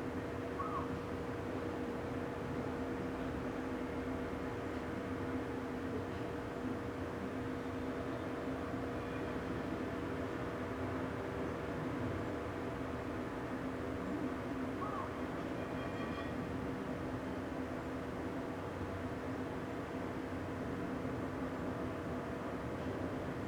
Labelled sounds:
Eurasian Bittern (Botaurus stellaris)